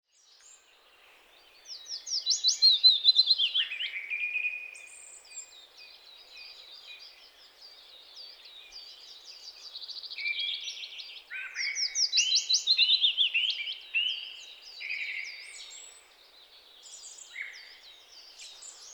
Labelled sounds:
Willow Warbler (Phylloscopus trochilus)
- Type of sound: song
- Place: Gmina Chorzele, Przasnysz County, mazowieckie, Poland
- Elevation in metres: 190
- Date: 2016-05-10 08:00